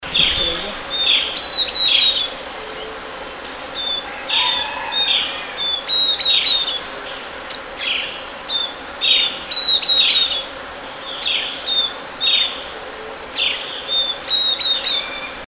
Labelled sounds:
Northern Beardless Tyrannulet (Camptostoma imberbe)
- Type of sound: song
- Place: Finca Patracinio, Retalhuleu, Guatemala
- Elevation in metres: 750
- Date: 2013-03-05 06:30
- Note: From a bird in foliage above me from the canopy tower